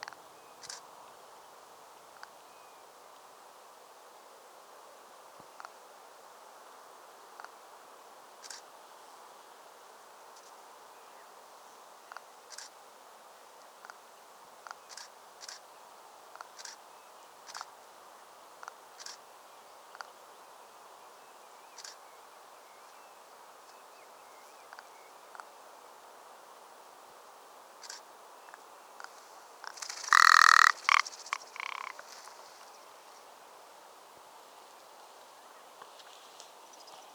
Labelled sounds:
Rock Ptarmigan (Lagopus muta)